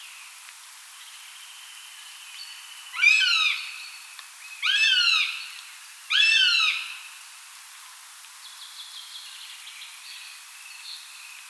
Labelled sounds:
Northern Goshawk (Accipiter gentilis)
- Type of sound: call
- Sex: female, male
- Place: Quinçay, Vienne, Nouvelle-Aquitaine, France
- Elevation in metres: 130
- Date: 2020-04-06 09:50